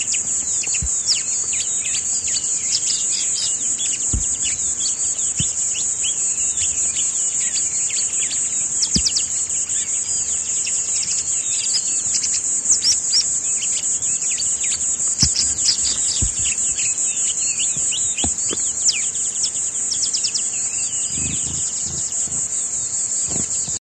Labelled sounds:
Citron-headed Yellow Finch (Sicalis luteocephala)
- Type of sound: song